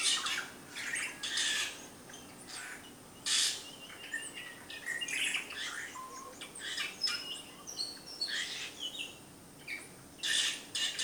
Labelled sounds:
Hair-crested Drongo (Dicrurus hottentottus)
- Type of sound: song